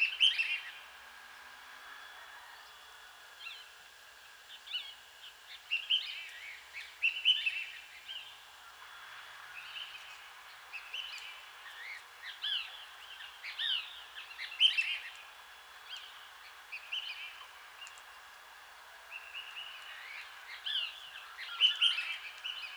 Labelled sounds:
Cassin's Kingbird (Tyrannus vociferans)
- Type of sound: dawn song